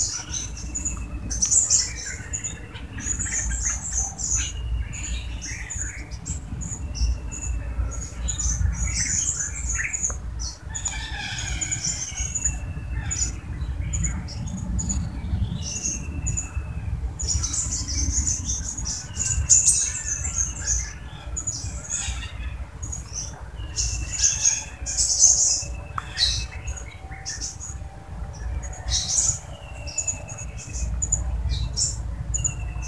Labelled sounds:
Crimson Sunbird (Aethopyga siparaja)
- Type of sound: song
- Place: Pulau Ubin, Singapore
- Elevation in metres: 0
- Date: 2018-08-09 08:59